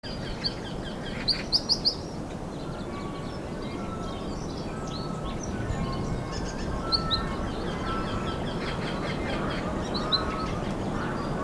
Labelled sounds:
Long-tailed Rosefinch (Carpodacus sibiricus)
- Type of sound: call
- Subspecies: ussuriensis
- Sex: male
- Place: Sibirtsevo, Chernigovskiy rayon, Primorskiy kray, Russian Federation
- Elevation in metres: 70
- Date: 2015-04-26 07:30